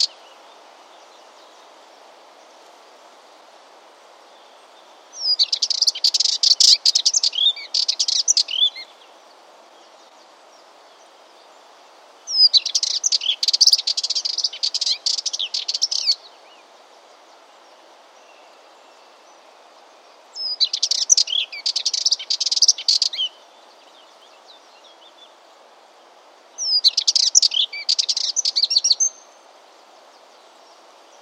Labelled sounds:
Sardinian Warbler (Curruca melanocephala)
- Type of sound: song